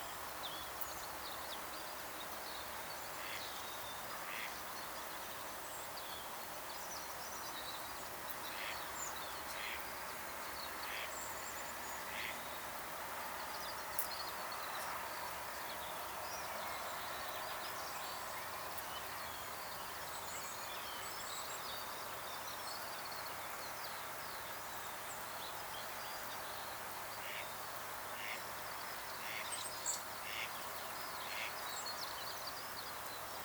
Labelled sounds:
Common Starling (Sturnus vulgaris)